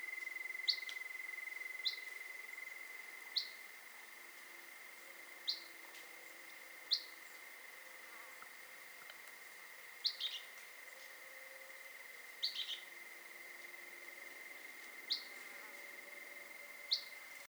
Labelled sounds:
American Dusky Flycatcher (Empidonax oberholseri)
- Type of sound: call